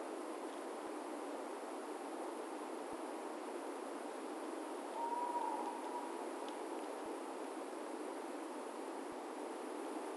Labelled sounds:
Tawny Owl (Strix aluco)